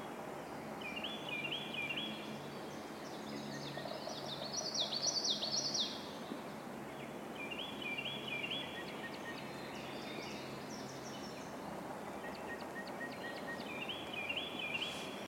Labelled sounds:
Common Yellowthroat (Geothlypis trichas)
- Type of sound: song